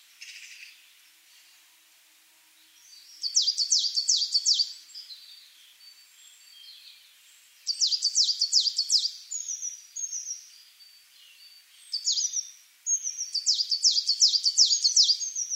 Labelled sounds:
Coal Tit (Periparus ater)
- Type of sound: song